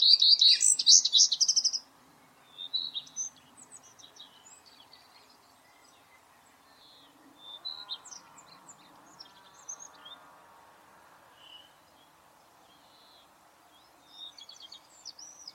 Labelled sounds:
Common Redstart (Phoenicurus phoenicurus)
- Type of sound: song